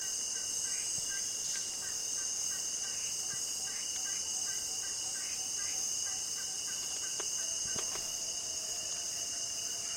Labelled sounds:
West African Wattle-eye (Platysteira hormophora)
- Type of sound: call
- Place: Walk into 'Abrafo forest'. From track W of R82. Near Odumase Abrafo. Near Kakum NP, Twifo, Central, Ghana
- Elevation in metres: 190
- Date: 2017-11-25 16:46